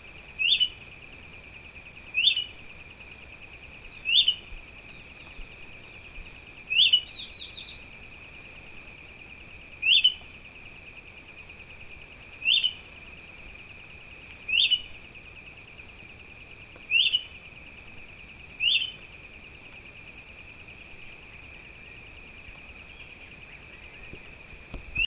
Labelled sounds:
Grey-breasted Wood Wren (Henicorhina leucophrys)
- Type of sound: song